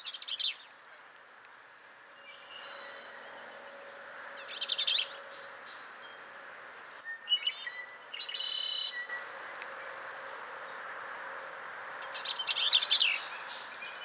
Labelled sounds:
Bell's Vireo (Vireo bellii)
- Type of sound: song
- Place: Sweetwater Wetlands, Pima County, Arizona, United States
- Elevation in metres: 700
- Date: 2017-04-07 18:00